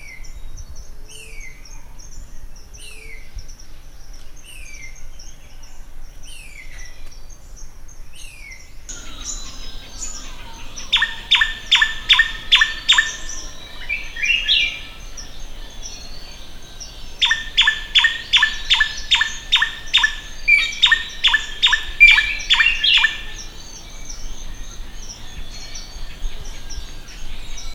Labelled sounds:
Greater Racket-tailed Drongo (Dicrurus paradiseus)
- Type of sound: call